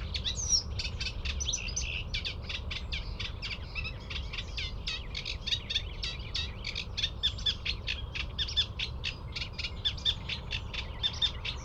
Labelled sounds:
Eurasian Reed Warbler (Acrocephalus scirpaceus)
- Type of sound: song